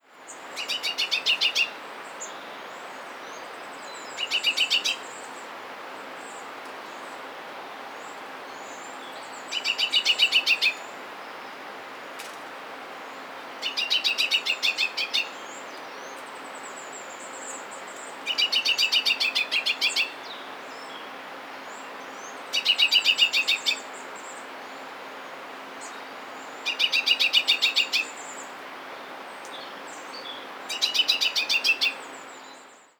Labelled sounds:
Common Chaffinch (Fringilla coelebs)
- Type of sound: call
- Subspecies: maderensis
- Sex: male
- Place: Madeira, Portugal
- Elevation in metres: 800
- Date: 2016-04-29 12:50